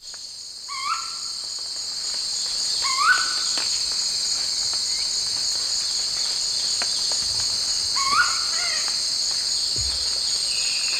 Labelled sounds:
Scaly-breasted Woodpecker (Celeus grammicus)
- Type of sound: song
- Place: Amazonas, Leticia, Reserva Biológica El Zafire, Colombia
- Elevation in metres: 150
- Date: 2001-12-02 7:19